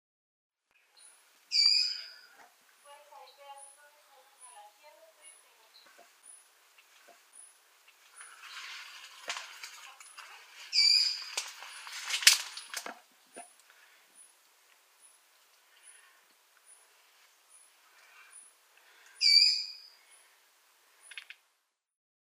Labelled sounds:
Brown-banded Antpitta (Grallaria milleri)
- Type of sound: call
- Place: El Palmar - arriba del Silencio, Corregimiento de Juntas, Ibagué, Tolima, Colombia
- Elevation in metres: 2600
- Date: 2017-10-19 10:09